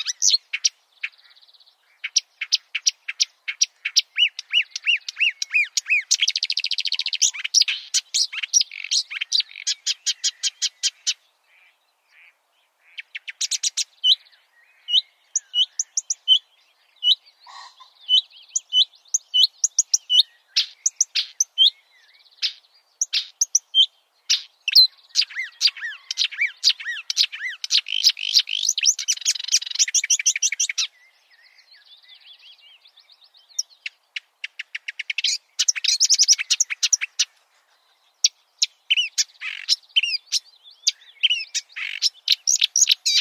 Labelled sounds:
Marsh Warbler (Acrocephalus palustris)
- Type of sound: song